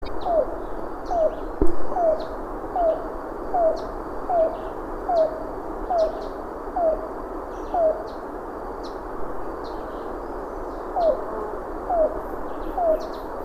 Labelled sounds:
Pearly-breasted Cuckoo (Coccyzus euleri)
- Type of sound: song
- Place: Salseiro, Vidal Ramos, Santa Catarina, Brazil
- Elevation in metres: 430
- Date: 2010-12-20 15:45